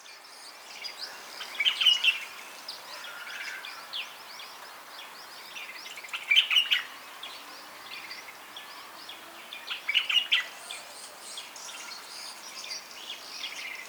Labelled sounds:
Somali Bulbul (Pycnonotus somaliensis)
- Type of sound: song
- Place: Hargeisa City, Somaliland, Somalia
- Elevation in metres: 1300
- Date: 2014-04-02 17:00